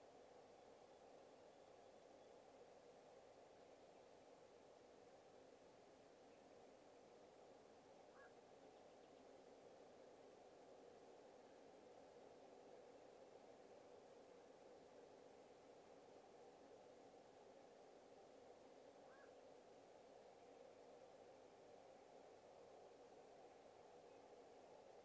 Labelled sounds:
Black-crowned Night Heron (Nycticorax nycticorax)